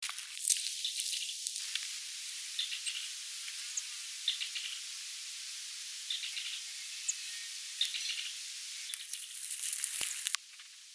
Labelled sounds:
Zimmer's Tapaculo (Scytalopus zimmeri)
- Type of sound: song
- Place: Chicoana Department, Salta, Argentina
- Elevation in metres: 3200
- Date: 2017-09-17 13:00
- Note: Short recording of Zimmer's Tapaculo: emerged on top of a rock, sang for 15 seconds, and then began moving among the rocks